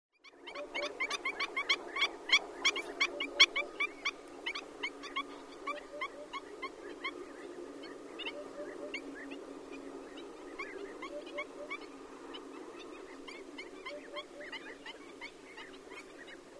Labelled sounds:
Black-winged Stilt (Himantopus himantopus)
- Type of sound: call
- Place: Mtisdziri, Tbilisi, Georgia
- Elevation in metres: 480
- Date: 2022-05-14 15:00